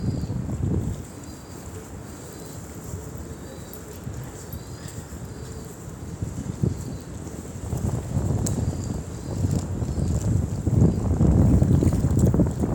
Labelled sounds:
Rock Dove (Columba livia)
- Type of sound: begging call
- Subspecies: domestica
- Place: Kraków, Kraków, Małopolskie, Poland
- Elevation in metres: 200
- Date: 2023-12-29 11:35
- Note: nest in the bridge